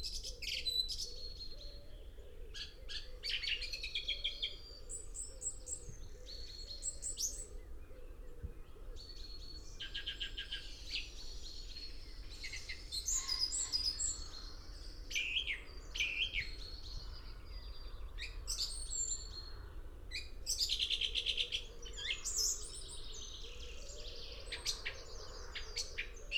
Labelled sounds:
Song Thrush (Turdus philomelos)
- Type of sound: song